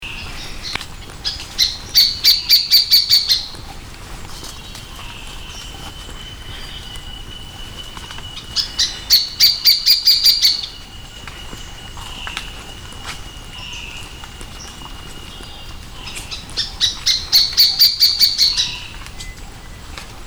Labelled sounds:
Uniform Treehunter (Thripadectes ignobilis)
- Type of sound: song
- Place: Baños, Tungurahua, Ecuador
- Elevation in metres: 1500
- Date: 2008-10-26 7:00